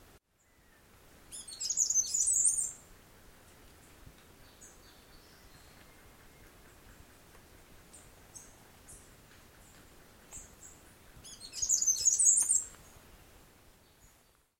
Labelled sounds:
Mountain Wren (Troglodytes solstitialis)
- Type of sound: song
- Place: Cabañas San Isidro, Cosanga, Napo, Ecuador
- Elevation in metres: 2100
- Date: 2016-07-13 07:00
- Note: One singing whilst clinging to trunk of tree in lodge garden